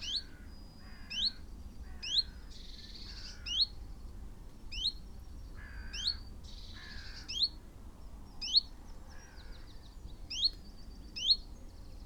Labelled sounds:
Common Chiffchaff (Phylloscopus collybita)